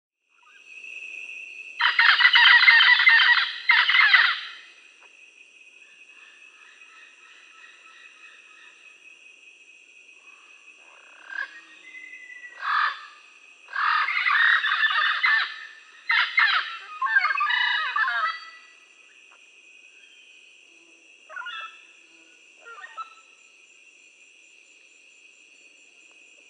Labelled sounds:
Southern Mealy Amazon (Amazona farinosa)